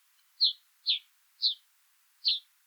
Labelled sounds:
Grey-crowned Rosy Finch (Leucosticte tephrocotis)
- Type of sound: call
- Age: adult
- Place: Atigun Pass, Dalton Highway, North Slope Borough, Alaska, United States
- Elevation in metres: 1400
- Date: 2020-05-28 09:00